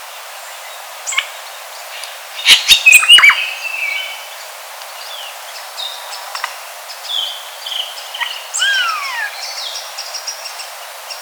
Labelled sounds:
Black-bellied Starling (Notopholia corusca)
- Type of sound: song
- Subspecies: vaughani
- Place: Pemba North, Ngezi Forest edge, Tanzania
- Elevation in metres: 35
- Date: 2021-01-15 07:10